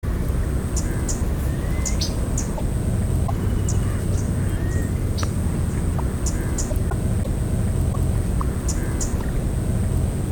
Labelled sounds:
Nilgiri Flowerpecker (Dicaeum concolor)
- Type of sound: call
- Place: Bardez (near Calangute), North Goa, Goa, India
- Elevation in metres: 10
- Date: 2013-12-18 08:00